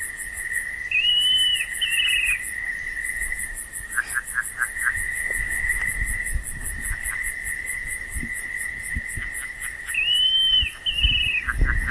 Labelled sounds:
Montane Nightjar (Caprimulgus poliocephalus)
- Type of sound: call
- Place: Nyungwe NP, Rwanda
- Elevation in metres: 2000
- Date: 2014-09-02 19:30